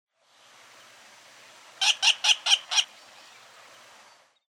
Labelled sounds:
Least Bittern (Ixobrychus exilis)
- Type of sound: call
- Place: Viera Wetlands, Florida, United States
- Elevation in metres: 10
- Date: 2014-04-17 08:17
- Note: the most common call I hear year-round, as always, came from a bird hidden in marsh vegetation I've never actually seen a Least Bittern make this call even though I've heard this call numerous times